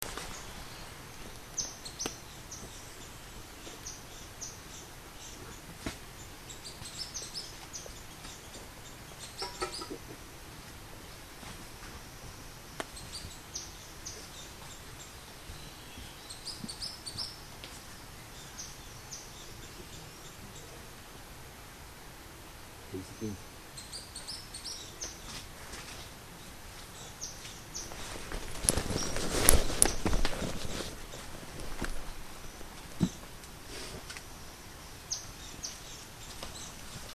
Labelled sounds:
Flavescent Flycatcher (Myiophobus flavicans)
- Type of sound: call
- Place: La Aurora, Galan, Yariguies, Santander, Colombia
- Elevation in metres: 2700